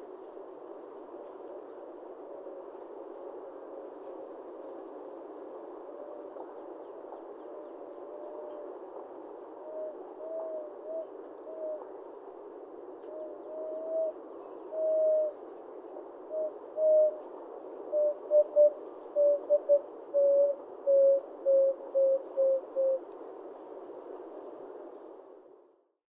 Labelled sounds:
Black-billed Wood Dove (Turtur abyssinicus)
- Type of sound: song